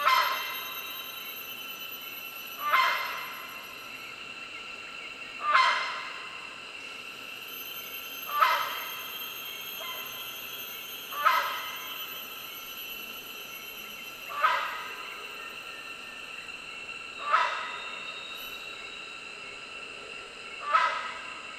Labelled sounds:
Rhinoceros Hornbill (Buceros rhinoceros)
- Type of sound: call